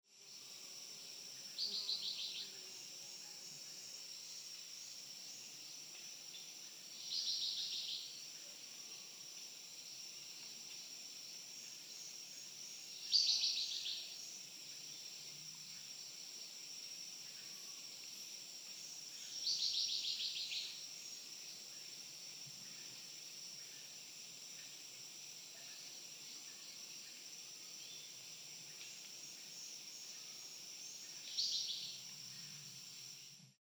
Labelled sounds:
Spot-backed Antbird (Hylophylax naevius)
- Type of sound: call
- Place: ARCC, Madre de Dios, Peru
- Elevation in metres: 240
- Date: 2013-02-27 07:17